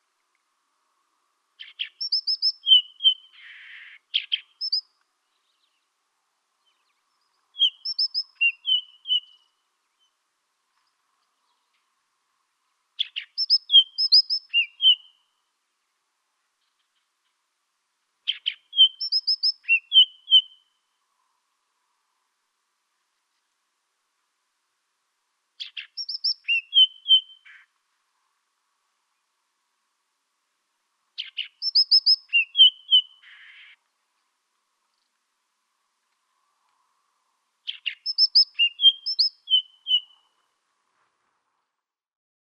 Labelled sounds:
Chestnut-vented Warbler (Curruca subcoerulea)
- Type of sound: song